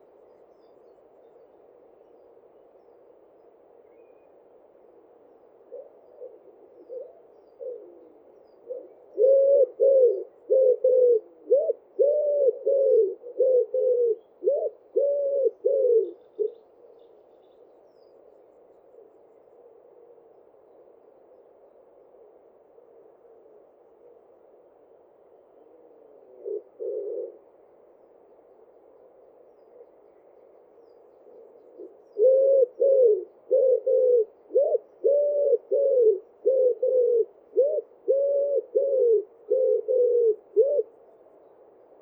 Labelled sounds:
Common Wood Pigeon (Columba palumbus)
- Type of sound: song